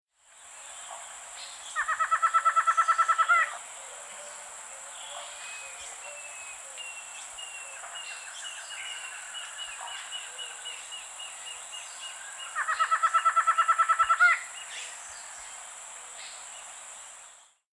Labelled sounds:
Black-crowned Antshrike (Thamnophilus atrinucha)
- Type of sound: song
- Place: Mana Dulce, Cundinamarca, Colombia
- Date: 2010-01-04 17:00